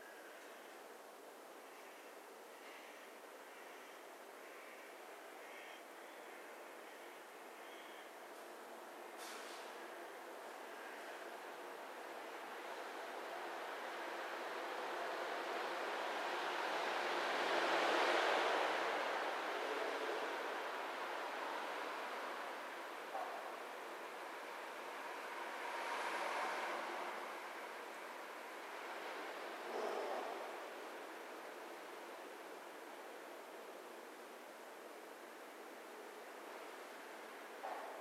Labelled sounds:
Hooded Crow (Corvus cornix)